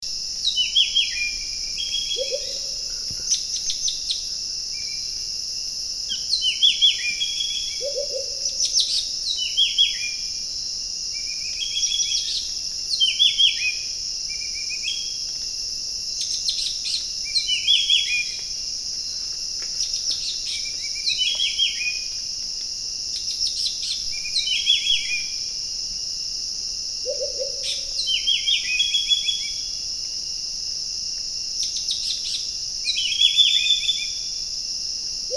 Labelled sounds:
Balicassiao (Dicrurus balicassius)
- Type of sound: call, song
- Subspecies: samarensis
- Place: Rajah Sikatuna NP, Bohol, Philippines
- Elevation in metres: 380
- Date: 2001-02-06 15:47
- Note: Bird not seen but in canopy of not very tall trees. Originally a mystery recording. Desmond Allen kindly helped out